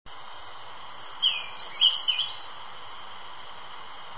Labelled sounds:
Greenish Schiffornis (Schiffornis virescens)
- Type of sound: song
- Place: Itapoá, Santa Catarina, Brazil
- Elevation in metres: 05
- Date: 2006-03-26 8:45